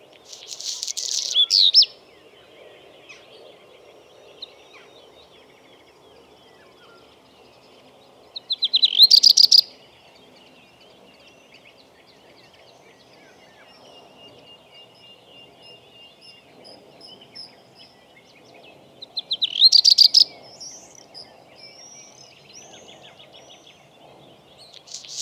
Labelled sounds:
Black Redstart (Phoenicurus ochruros)
- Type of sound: song